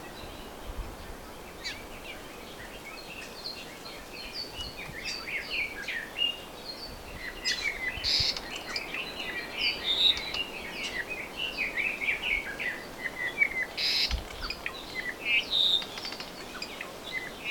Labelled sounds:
Apapane (Himatione sanguinea)
- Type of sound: song